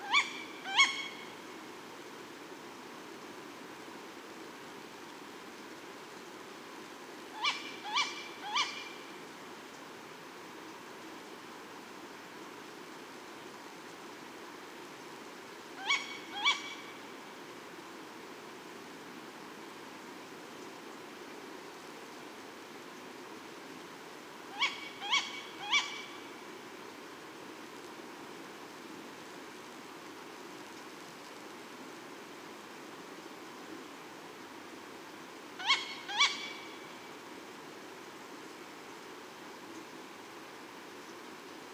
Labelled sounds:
Tawny Owl (Strix aluco)
- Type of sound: call